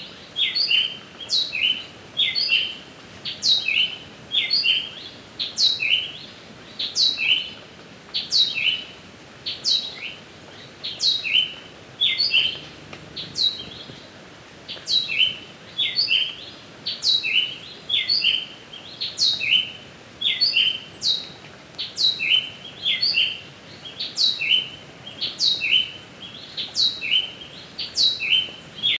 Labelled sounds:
Grey-breasted Wood Wren (Henicorhina leucophrys)
- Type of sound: song